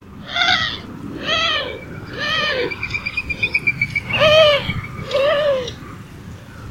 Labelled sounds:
Eurasian Collared Dove (Streptopelia decaocto)
- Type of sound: call
- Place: HaArava Region (near Eilat), Be'er Sheva, South District, Israel
- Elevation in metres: 10
- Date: 2009-02-26 07:00